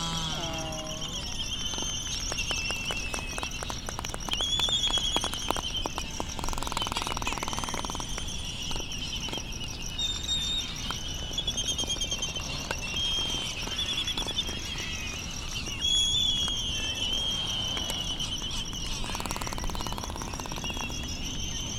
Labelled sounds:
Laysan Albatross (Phoebastria immutabilis)